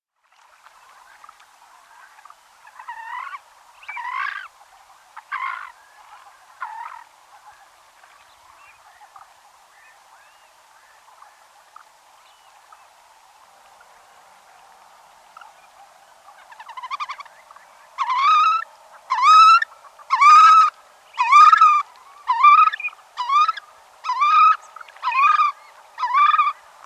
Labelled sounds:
Giant Coot (Fulica gigantea)